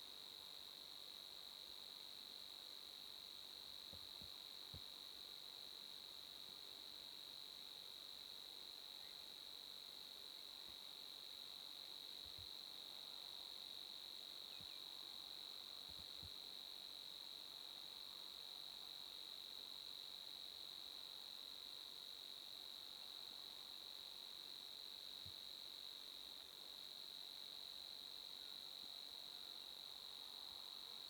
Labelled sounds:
Savi's Warbler (Locustella luscinioides)
- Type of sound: song